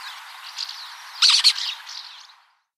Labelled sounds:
Lesser Kestrel (Falco naumanni)
- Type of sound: flight call
- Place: Mértola, Mértola, Beja, Portugal
- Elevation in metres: 30
- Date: 2016-04-21 11:00